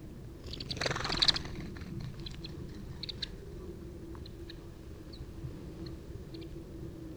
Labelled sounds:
Lapland Longspur (Calcarius lapponicus)
- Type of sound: alarm call, flight call
- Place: Roz-sur-Couesnon, Ille-et-Vilaine, Brittany, France
- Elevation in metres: 10
- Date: 2022-12-09 14:01